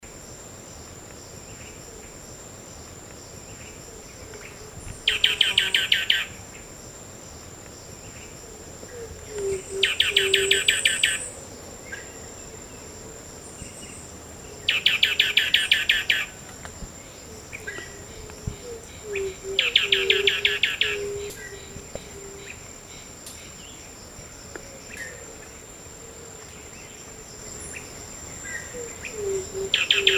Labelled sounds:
Cozumel Vireo (Vireo bairdi)
- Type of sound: call
- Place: S of Cozumel town, Cozumel Is., Quintana Roo, Mexico
- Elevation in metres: 10
- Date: 2018-05-13 10:30